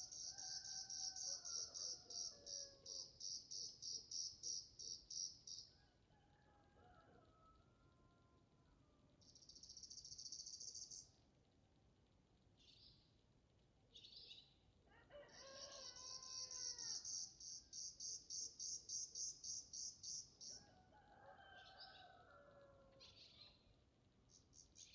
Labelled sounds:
Cyprus Wheatear (Oenanthe cypriaca)
- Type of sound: song